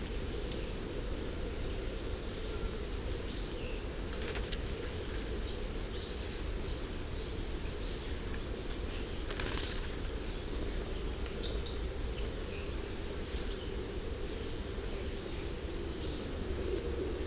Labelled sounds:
Spotted Flycatcher (Muscicapa striata)
- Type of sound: begging call